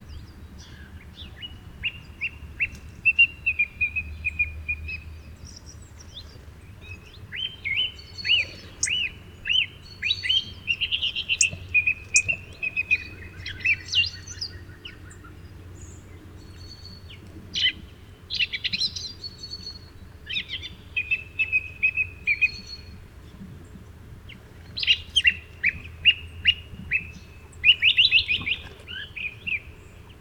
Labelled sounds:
Song Thrush (Turdus philomelos)
- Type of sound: song
- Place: Località Poderone, Magliano in Toscana, Grosseto, Italy
- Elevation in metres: 130
- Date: 2009-02-05 06:30